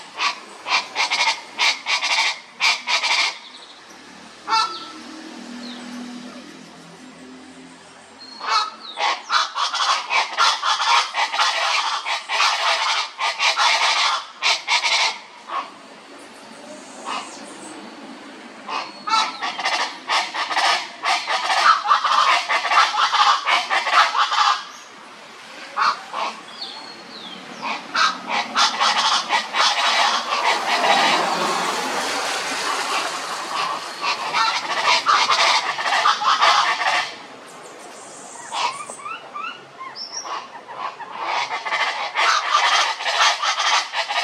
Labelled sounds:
Colombian Chachalaca (Ortalis columbiana)
- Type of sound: duet